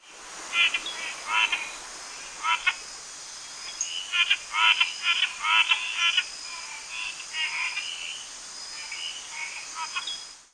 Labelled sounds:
Boulenger's Treefrog (Scinax boulengeri)
- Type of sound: advertisement call
- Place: Golfito (near Gamba), Golfito, Provincia de Puntarenas, Costa Rica
- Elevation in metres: 90
- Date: 2023-01-06 20:37